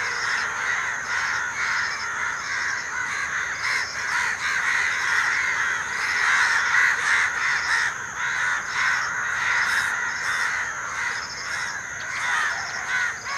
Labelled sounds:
House Crow (Corvus splendens)
- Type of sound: flight call